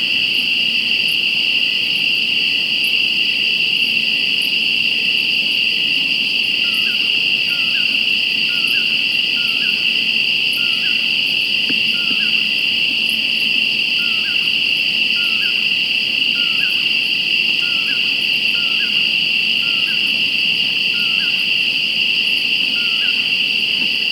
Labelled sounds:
Common Poorwill (Phalaenoptilus nuttallii)
- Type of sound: song